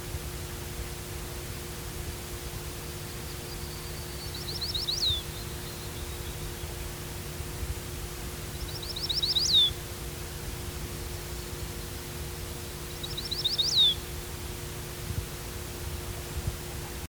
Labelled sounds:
Plumbeous Sierra Finch (Geospizopsis unicolor)
- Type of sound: call